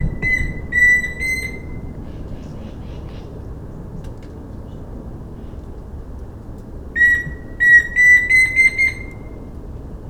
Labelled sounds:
Pheasant Cuckoo (Dromococcyx phasianellus)
- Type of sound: song
- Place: Chemuyil predio el venado Tulum, Quintana Roo, Mexico
- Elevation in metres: 10
- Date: 2018-12-07 07:30